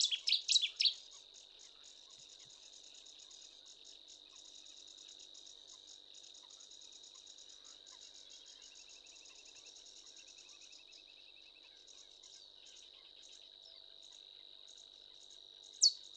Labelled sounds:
Cetti's Warbler (Cettia cetti)
- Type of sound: song